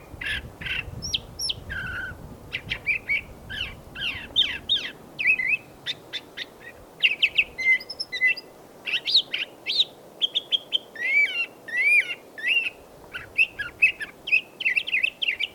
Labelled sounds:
Crissal Thrasher (Toxostoma crissale)
- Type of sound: song